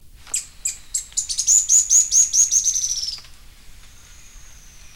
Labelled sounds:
Olive Spinetail (Cranioleuca obsoleta)
- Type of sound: ID certainty 100%. (Archiv. tape 331 side B track 21 seq. A)